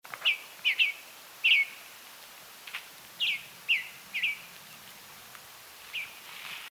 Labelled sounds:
Western Bluebird (Sialia mexicana)
- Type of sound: call, flight call
- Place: Sunrise Camp, Pinenut Mountains, Douglas County, Nevada, United States
- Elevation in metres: 2000
- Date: 2019-05-08 09:00